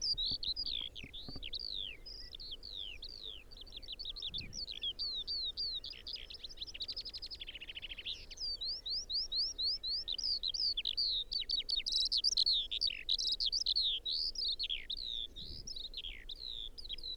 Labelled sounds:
Eurasian Skylark (Alauda arvensis)
- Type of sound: song
- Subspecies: arvensis
- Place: Ryedale District (near West Lutton), North Yorkshire, England, United Kingdom
- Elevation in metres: 110
- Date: 2022-06-23 06:05